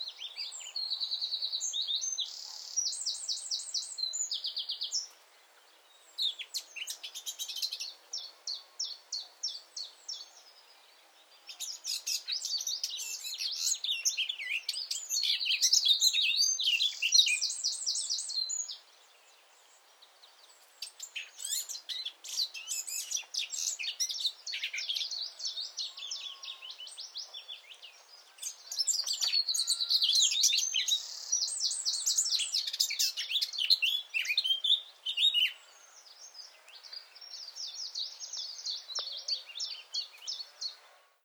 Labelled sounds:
Eurasian Blackcap (Sylvia atricapilla)
- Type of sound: song